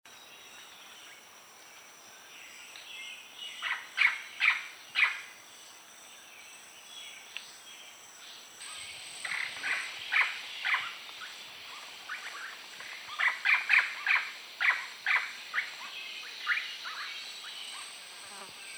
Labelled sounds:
Russet-backed Oropendola (Psarocolius angustifrons)
- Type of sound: call
- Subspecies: alfredi
- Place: Rio Chandless, Parque Estadual Chandless, Manoel Urbano, Acre, Brazil
- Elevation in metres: 190
- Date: 2008-02-15 15:30
- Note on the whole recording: DCB 600-8